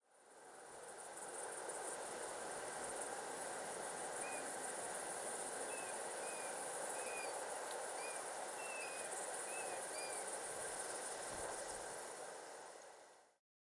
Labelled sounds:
Grey Plover (Pluvialis squatarola)
- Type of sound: nocturnal flight call
- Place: Landsort, Nynäshamn Municipality, Stockholms län, Sweden
- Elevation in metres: 10
- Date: 2021-08-18 02:00